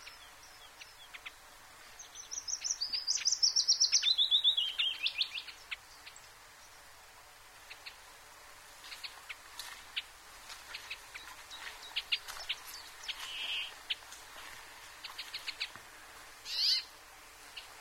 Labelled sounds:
Brambling (Fringilla montifringilla)
- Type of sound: call